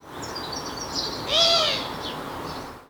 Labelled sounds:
Eurasian Collared Dove (Streptopelia decaocto)
- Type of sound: flight call
- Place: Santa Maria, Mato Santo Espírito(near Tavira), Tavira, Faro, Portugal
- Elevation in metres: 30
- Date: 2020-02-24 08:42